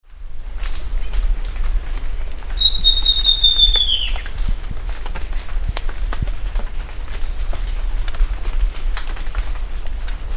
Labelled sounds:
Southern Chestnut-tailed Antbird (Myrmeciza hemimelaena)
- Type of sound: song
- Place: Yanaorcco, near Quince Mil, Cusco, Peru
- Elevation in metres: 800
- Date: 2008-03-26 06:45